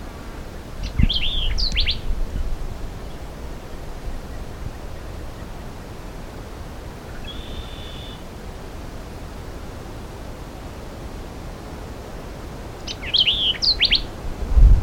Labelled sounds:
White-eyed Vireo (Vireo griseus)
- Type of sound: song